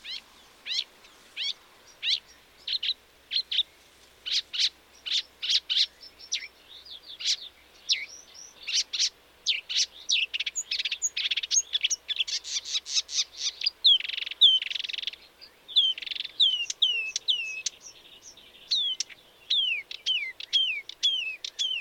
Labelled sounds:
Marsh Warbler (Acrocephalus palustris)
- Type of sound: song